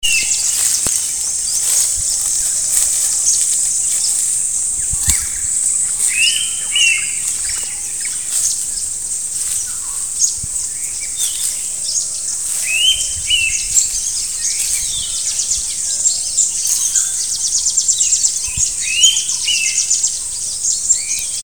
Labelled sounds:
Indian Pitta (Pitta brachyura)
- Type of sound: call
- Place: Usgao-Ganjem VP, North Goa, Goa, India
- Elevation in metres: 80
- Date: 2016-05-01 08:00
- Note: Goa Bird Conservation Network's bird walk